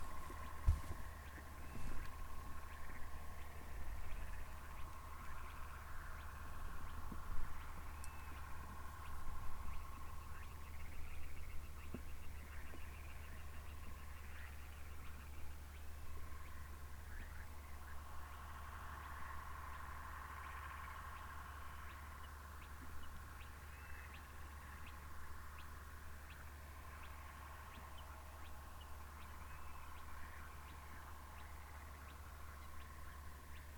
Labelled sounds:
Spotted Crake (Porzana porzana)
- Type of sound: song
- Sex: male
- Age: adult
- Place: Arrondissement d'Abbeville (near Noyelles-sur-Mer), Somme, Hauts-de-France, France
- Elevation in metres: 10
- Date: 2021-06-08 00:19